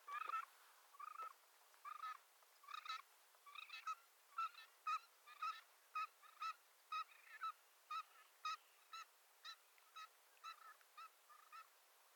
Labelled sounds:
Greater Scaup (Aythya marila)
- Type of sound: call
- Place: Stortjärnen, Ljungdalen, Jämtland, Sweden
- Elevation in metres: 850
- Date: 2015-07-02 07:06
- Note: Calls from two birds flying away from me, scared when I appeared close to them. They were in the water close to the shore. Females or juveniles; no male. I only got a short glimpse before they were gone